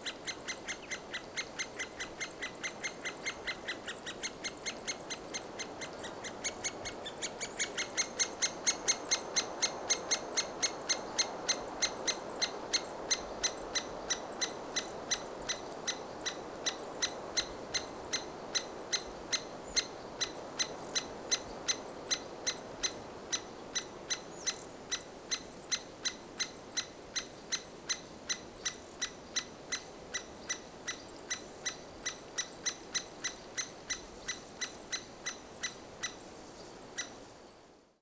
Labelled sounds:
Great Spotted Woodpecker (Dendrocopos major)
- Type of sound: begging call